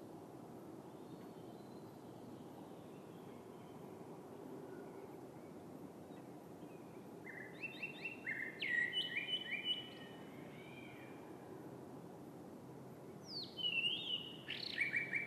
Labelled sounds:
Chinese Blackbird (Turdus mandarinus)
- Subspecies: mandarinus